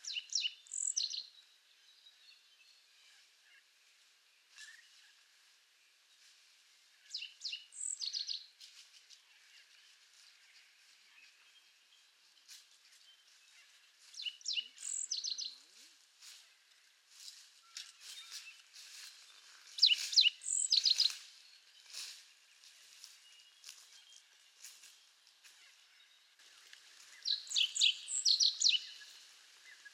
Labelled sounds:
Rusty Sparrow (Aimophila rufescens)
- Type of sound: song